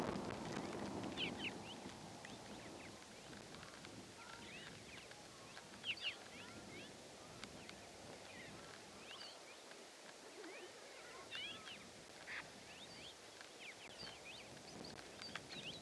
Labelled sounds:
Mongolian Finch (Bucanetes mongolicus)
- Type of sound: nocturnal flight call
- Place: Chandmani, Khovd, Mongolia
- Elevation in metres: 3200
- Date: 2022-09-04 06:00